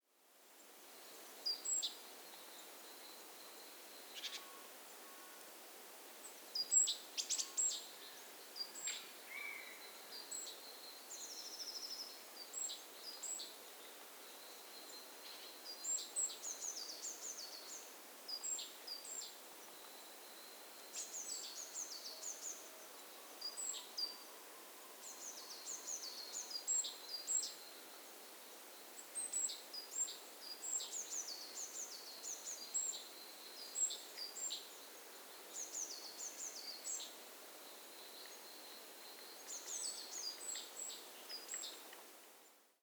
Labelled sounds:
Great Tit (Parus major)
- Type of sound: call
- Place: Rheindelta - Rheinholz, Gaißau, Vorarlberg, Austria
- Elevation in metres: 420
- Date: 2022-01-17 11:40
- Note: reminds me of Long-tailed Tit (Aegithalos caudatus)